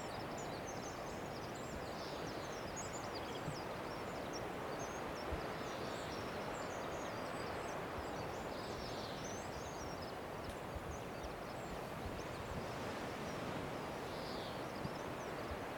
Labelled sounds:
Eurasian Wren (Troglodytes troglodytes)
- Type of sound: song